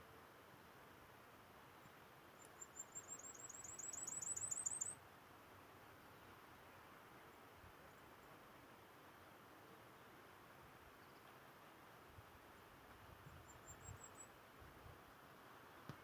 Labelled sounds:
Common Firecrest (Regulus ignicapilla)
- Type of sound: song